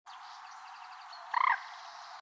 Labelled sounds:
Common Moorhen (Gallinula chloropus)
- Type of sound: call
- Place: parque del alamillo, sevilla, andalucía, Spain
- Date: 2015-04-06